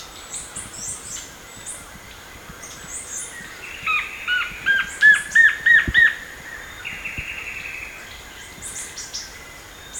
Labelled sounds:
Blackish Antbird (Cercomacroides nigrescens)
- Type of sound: song
- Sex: female
- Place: Palestina, Baures, Itenez, Beni Department, Bolivia
- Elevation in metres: 170
- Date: 2020-11-01 17:46